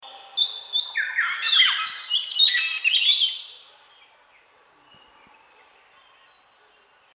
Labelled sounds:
Yellow-fronted Parrot (Poicephalus flavifrons)
- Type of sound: song
- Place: Bishangari Forest, Lake Langano, Oromia, Ethiopia
- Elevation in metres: 1600
- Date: 2015-12-24